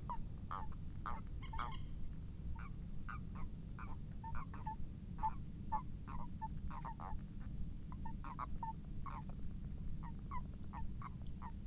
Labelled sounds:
Common Toad (Bufo bufo)
- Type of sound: advertisement call